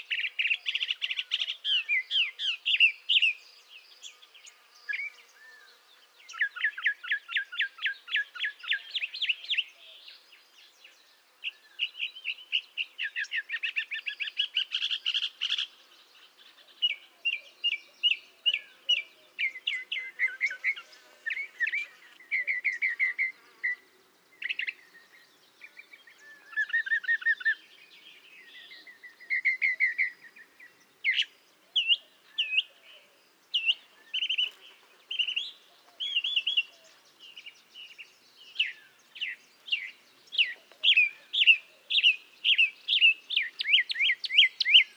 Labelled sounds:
Northern Mockingbird (Mimus polyglottos)
- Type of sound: song